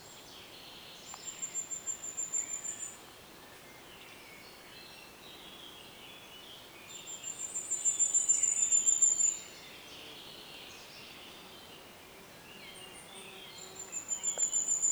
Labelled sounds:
Common Firecrest (Regulus ignicapilla)
- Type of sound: song
- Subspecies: ignicapilla
- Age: adult
- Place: Szokolya, Vác District, Pest County, Hungary
- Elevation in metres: 700
- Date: 2011-06-13 09:30
- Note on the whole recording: Unmodified. An isolated patch of spruce trees within mature deciduous forest